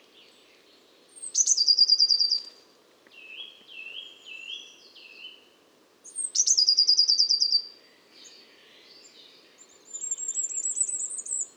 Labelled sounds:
Eurasian Blue Tit (Cyanistes caeruleus)
- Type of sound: call, song
- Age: adult
- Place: Valle del Liebana, Spain
- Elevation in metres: 800
- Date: 2024-03-12 10:30
- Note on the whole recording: Blue tit singing, perched on an oak branch. Habitat: mountain, oak forest